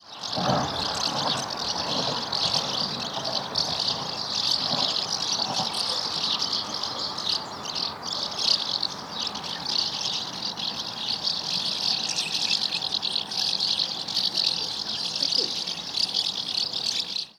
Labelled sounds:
Common House Martin (Delichon urbicum)
- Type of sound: call, flight call
- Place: El Condado (near El Rocío), Huelva, Andalusia, Spain
- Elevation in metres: 0
- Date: 2022-07-02 08:41